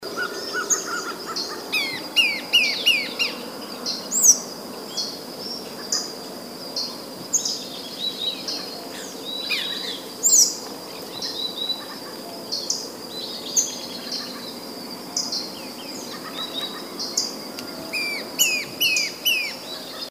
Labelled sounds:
Sibilant Sirystes (Sirystes sibilator)
- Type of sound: call, song
- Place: Unaí, Minas Gerais, Brazil
- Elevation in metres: 650
- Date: 2011-07-18 07:26